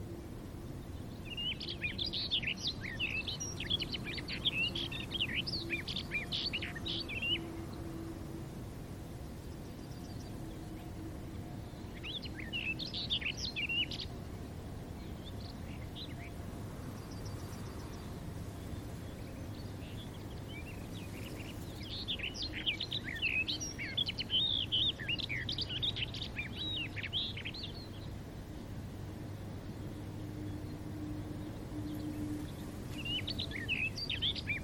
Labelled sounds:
Barred Warbler (Curruca nisoria)
- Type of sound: call, song
- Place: Salzlandkreis (near Seeland), Sachsen-Anhalt, Germany
- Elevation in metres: 130
- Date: 2021-05-21 10:50
- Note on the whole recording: Tascam DR-05X – recording not modified. Recorded at ruderal area